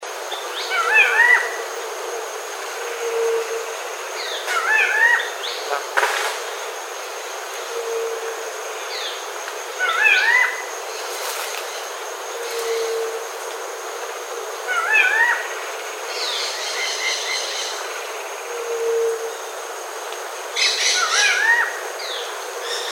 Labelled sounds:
Unicolored Thrush (Turdus haplochrous)
- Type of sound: call
- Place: La Habana, El Cutal, Beni dept., Bolivia
- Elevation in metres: 160
- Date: 2010-09-11 10:20
- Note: Calls in response to playback of itself. Bird was in gallery forest, perched originally about 1-2m up, crossing the trail repeatedly in response to playback